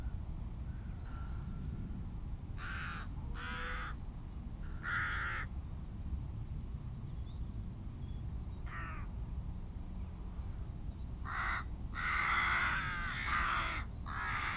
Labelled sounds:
Rook (Corvus frugilegus)
- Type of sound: call, flight call
- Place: Ryedale District (near Helperthorpe), North Yorkshire, England, United Kingdom
- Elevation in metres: 90
- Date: 2017-10-17 07:30
- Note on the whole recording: Rook calls ... not filtered ... open lavalier mics clipped to a sandwich box ... placed at the edge of a ploughed field ... small gathering of corvids before they move off to pastures new